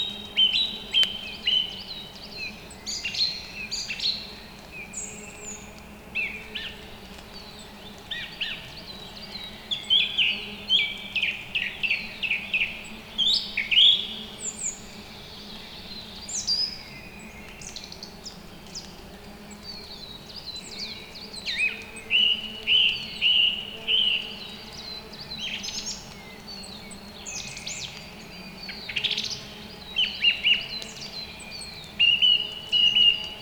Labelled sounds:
Song Thrush (Turdus philomelos)
- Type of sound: song